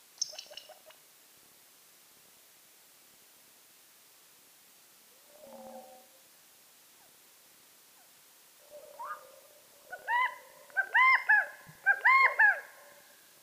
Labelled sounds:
California Quail (Callipepla californica)